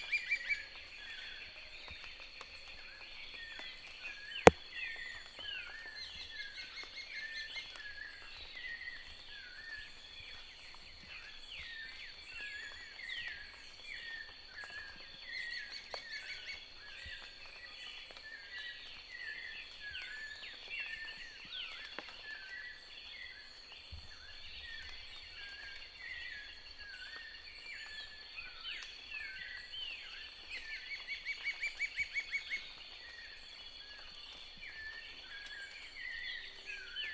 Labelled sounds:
Planalto Woodcreeper (Dendrocolaptes platyrostris)
- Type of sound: song